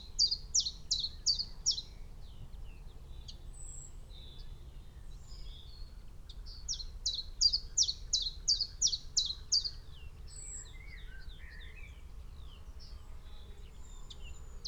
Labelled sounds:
Common Chiffchaff (Phylloscopus collybita)